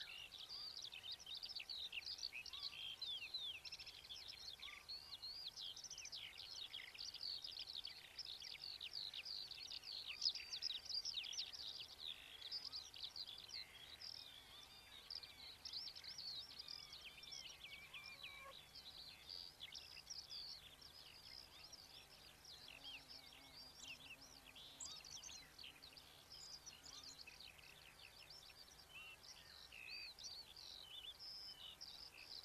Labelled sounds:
Common Redshank (Tringa totanus)